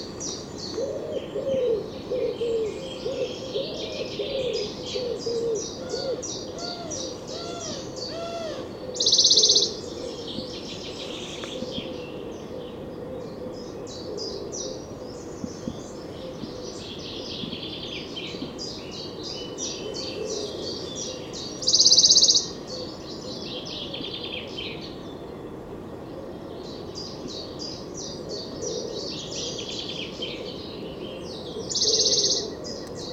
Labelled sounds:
Western Bonelli's Warbler (Phylloscopus bonelli)
- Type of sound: song